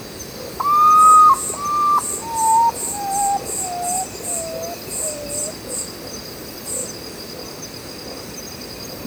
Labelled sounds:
Common Potoo (Nyctibius griseus)
- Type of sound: song
- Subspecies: griseus
- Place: Rio Bonito de Baixo - Nova Friburgo - RJ, Brazil
- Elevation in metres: 800
- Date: 2021-10-15 19:45